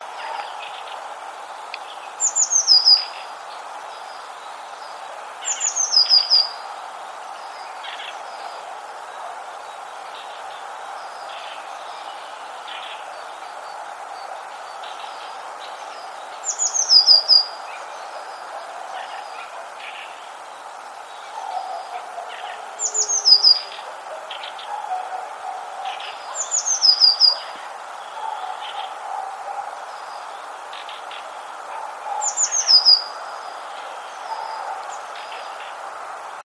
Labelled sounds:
Eurasian Blue Tit (Cyanistes caeruleus)
- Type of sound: song
- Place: Priokskiy (near город Нижний Новгород), Nizhny Novgorod Urban Okrug, Nizhegorodskaya oblast', Russian Federation
- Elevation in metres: 170
- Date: 2020-04-19 18:50